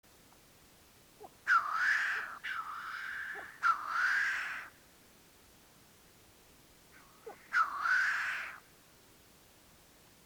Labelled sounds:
Black Grouse (Lyrurus tetrix)
- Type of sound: call, song, call-song
- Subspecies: tetrix
- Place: Severnyi, Gorod Cheboksary, Chuvashia Republic, Russian Federation
- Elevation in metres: 100
- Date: 2023-04-21 19:30